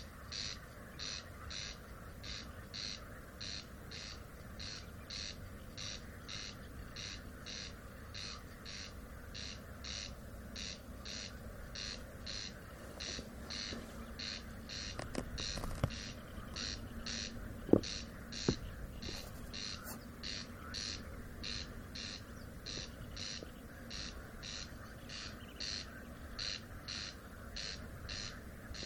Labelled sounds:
Corn Crake (Crex crex)
- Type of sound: song